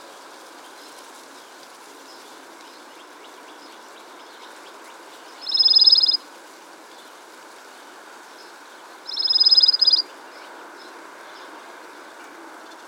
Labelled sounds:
Dark-eyed Junco (Junco hyemalis)
- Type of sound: song